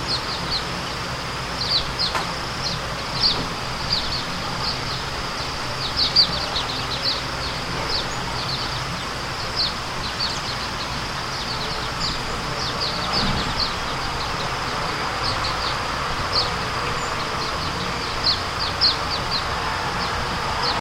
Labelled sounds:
Capped White-eye (Zosterops fuscicapilla)
- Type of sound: call